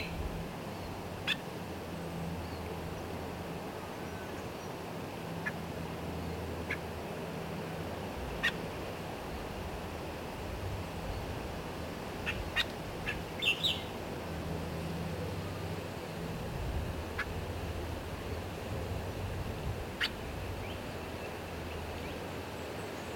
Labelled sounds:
Spotless Crake (Zapornia tabuensis)